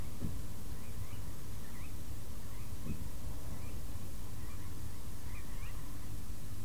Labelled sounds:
Red Knot (Calidris canutus)
- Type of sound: alarm call, flight call
- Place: Great Britain (near Hunmanby), North Yorkshire, England, United Kingdom
- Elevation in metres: 60
- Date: 2021-05-02 22:58